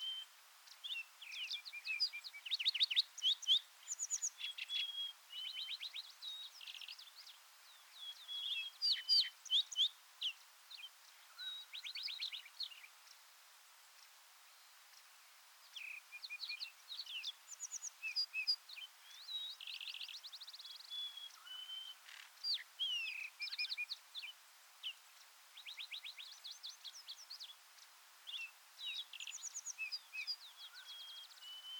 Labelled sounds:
Lark Sparrow (Chondestes grammacus)